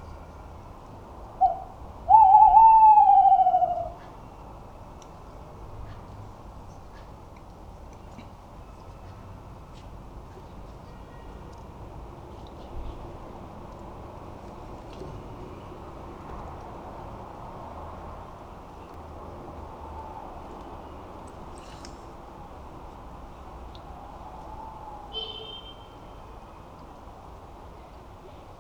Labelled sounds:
Tawny Owl (Strix aluco)
- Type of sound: song